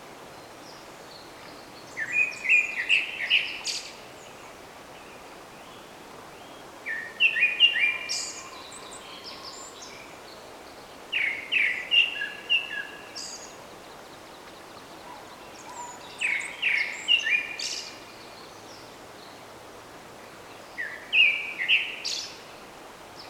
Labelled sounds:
Grey-backed Thrush (Turdus hortulorum)
- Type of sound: song